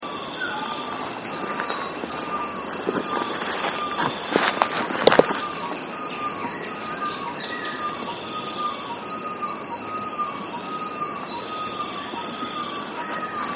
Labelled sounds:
Olive Long-tailed Cuckoo (Cercococcyx olivinus)
- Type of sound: song
- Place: Atewa Range, Ghana
- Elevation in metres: 800
- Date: 2014-02-08 10:00
- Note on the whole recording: same bird as XC169768